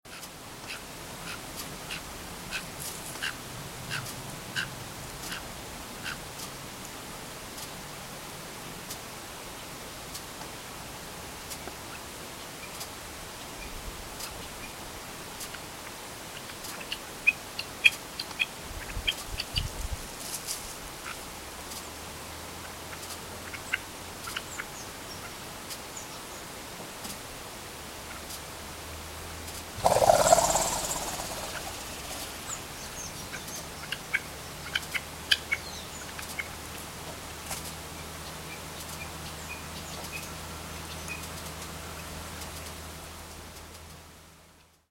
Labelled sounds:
Rock Partridge (Alectoris graeca)
- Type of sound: call, song
- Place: Monti Sibillini National Park, Umbria Region, Italy
- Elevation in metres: 1200
- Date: 2017-11-17 06:30